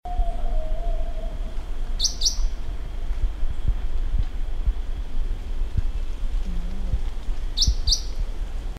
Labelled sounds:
Violaceous Euphonia (Euphonia violacea)
- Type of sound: call
- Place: Marliéria, Marliéria, Minas Gerais, Brazil
- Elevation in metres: 550
- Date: 2015-09-07 10:00